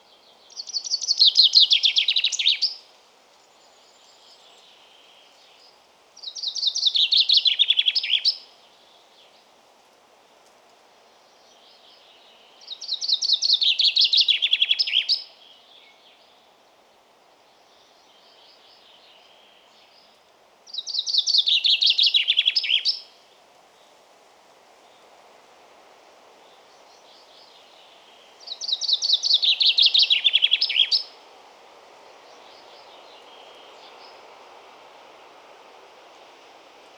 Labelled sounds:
Common Chaffinch (Fringilla coelebs)
- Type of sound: song